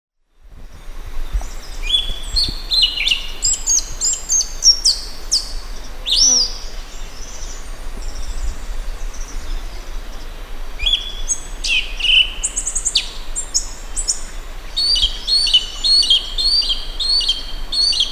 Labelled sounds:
Yellow-legged Thrush (Turdus flavipes)
- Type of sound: song
- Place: Boa Nova, Wet Forest, Bahia, Brazil
- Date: 2007-02-28
- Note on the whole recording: natural song; late morning